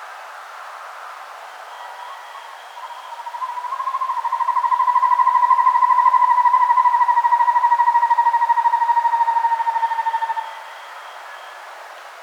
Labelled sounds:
Asian Barred Owlet (Glaucidium cuculoides)
- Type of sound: song